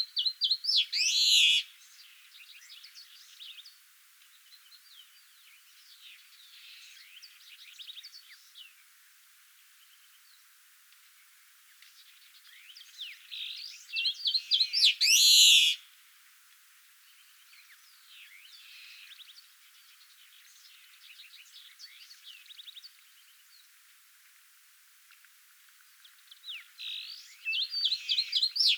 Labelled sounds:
Long-tailed Meadowlark (Leistes loyca)